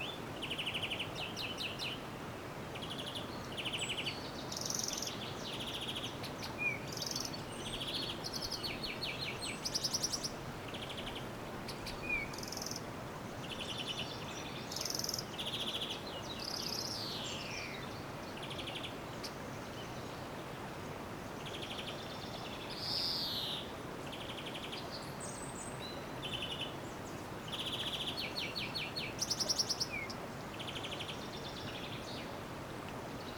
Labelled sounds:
European Greenfinch (Chloris chloris)